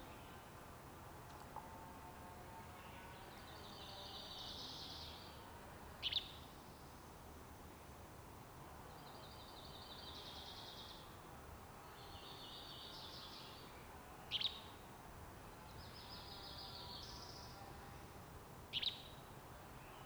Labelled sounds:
American Grey Flycatcher (Empidonax wrightii)
- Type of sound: call